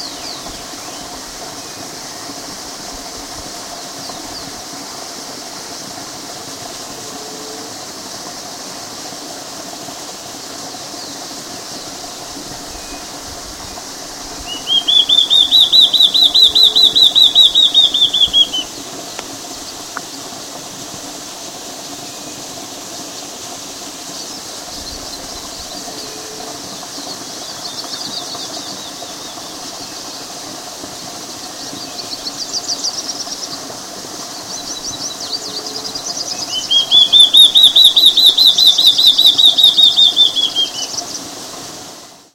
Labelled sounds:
Large-tailed Antshrike (Mackenziaena leachii)
- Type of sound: song